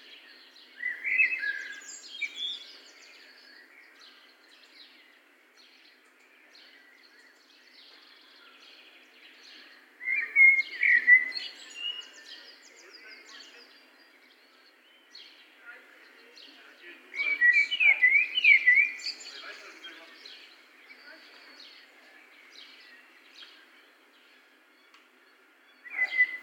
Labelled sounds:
Common Blackbird (Turdus merula)
- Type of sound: song